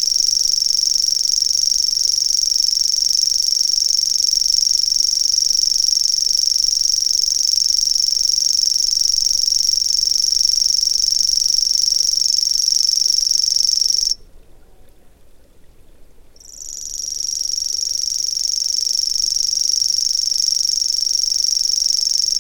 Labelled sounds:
Common Grasshopper Warbler (Locustella naevia)
- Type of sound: song